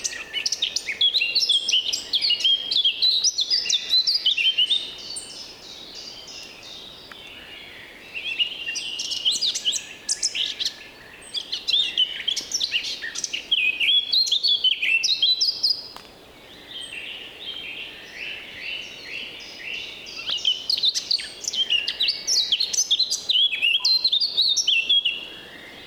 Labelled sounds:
Eurasian Blackcap (Sylvia atricapilla)
- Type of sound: song